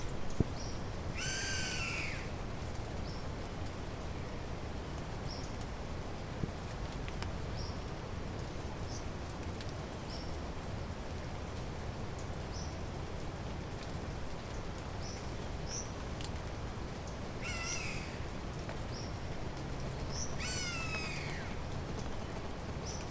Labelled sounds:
Black Caracara (Daptrius ater)
- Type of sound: call
- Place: Finca Palmonte, Cantón Baños, Tungurahua, Ecuador
- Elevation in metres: 1400
- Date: 2019-12-26 07:00